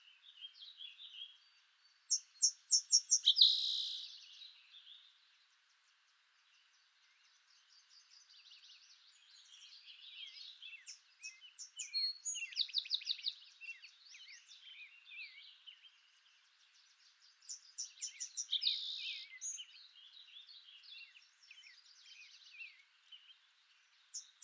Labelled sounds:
Song Sparrow (Melospiza melodia)
- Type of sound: song